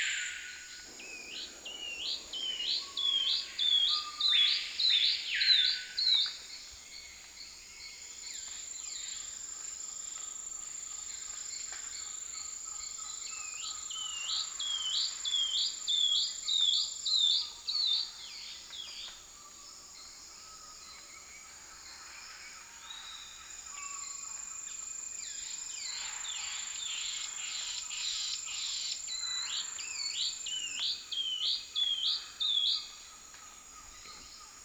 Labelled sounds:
Long-winged Antwren (Myrmotherula longipennis)